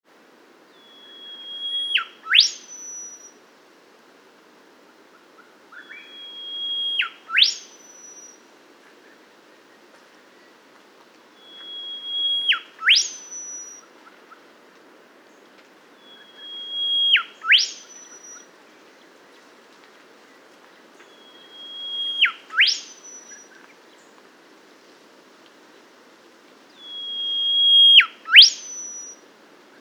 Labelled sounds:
Olive Whistler (Pachycephala olivacea)
- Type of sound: song
- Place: Mt Wellington, TAS, Australia
- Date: 2012-01-03 06:07